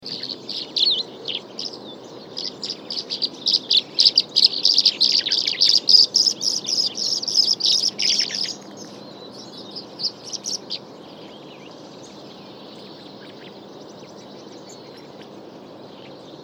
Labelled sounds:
Tree Swallow (Tachycineta bicolor)
- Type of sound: call, song
- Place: Putah Creek Riparian Area, Davis, Yolo Cty, California, United States
- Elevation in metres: 20
- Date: 2018-04-14 07:59